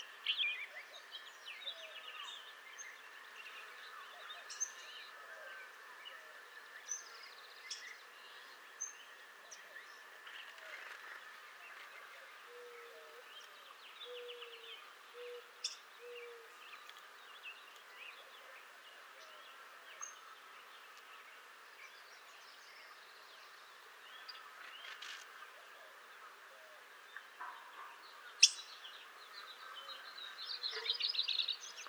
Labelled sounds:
Lincoln's Sparrow (Melospiza lincolnii)